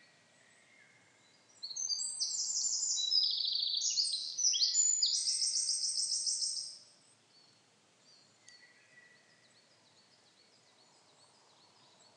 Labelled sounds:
Eurasian Wren (Troglodytes troglodytes)
- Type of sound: song